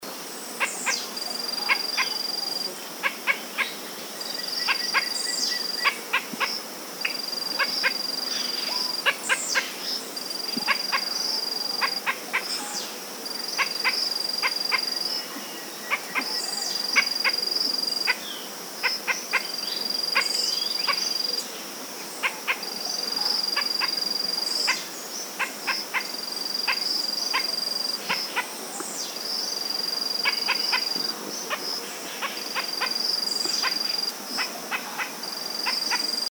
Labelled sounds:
Cabanis's Spinetail (Synallaxis cabanisi)
- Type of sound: song
- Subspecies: cabanisi
- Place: Villa Rica area, Pasco, Peru
- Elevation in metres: 1500
- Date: 2008-05-05 10:24
- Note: In a shade coffee plantantion